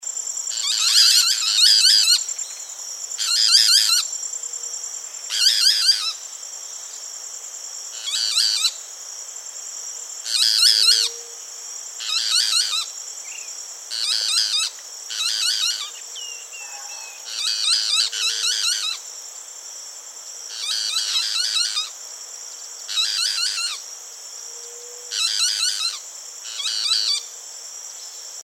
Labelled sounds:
Boat-billed Flycatcher (Megarynchus pitangua)
- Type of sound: song
- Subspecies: pitangua
- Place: Reserva Ecológica de Guapiaçu, RJ, Brazil
- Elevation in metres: 50
- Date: 2005-04-07 17:00
- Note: Song from agitated pair